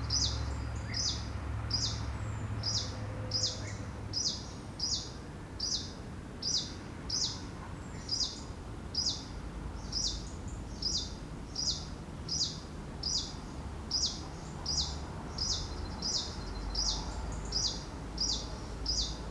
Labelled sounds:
Greenish Warbler (Phylloscopus trochiloides)
- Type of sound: call